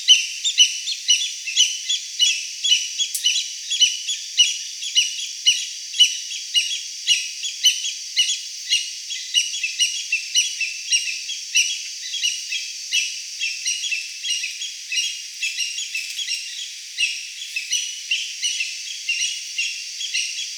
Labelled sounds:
Crowned Hornbill (Lophoceros alboterminatus)
- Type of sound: call